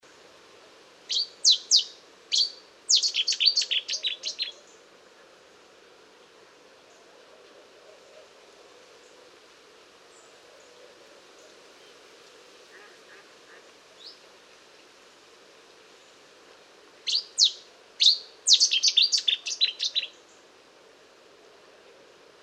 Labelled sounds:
Cetti's Warbler (Cettia cetti)
- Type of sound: song
- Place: Estany d'Ivars-Vilasana, El Pla d'Urgell, Catalunya, Spain
- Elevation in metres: 240
- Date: 2019-10-12 10:00